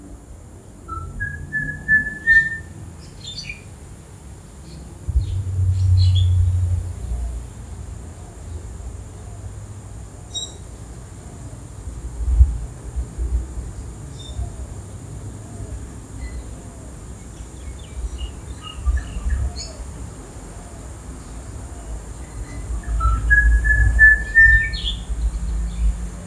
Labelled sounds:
Bornean Black Magpie (Platysmurus aterrimus)
- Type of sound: song
- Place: Stapok area of Batu Kawa, Bahagian Kuching, Sarawak, Malaysia
- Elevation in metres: 20
- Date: 2019-01-17 08:19
- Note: Bird was calling from undergrowth near some houses, there was some white noise in the recording. This was the same bird as XC451918 and XC451919